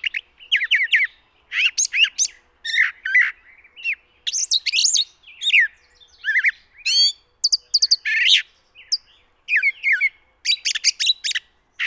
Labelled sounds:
Brown Thrasher (Toxostoma rufum)
- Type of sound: song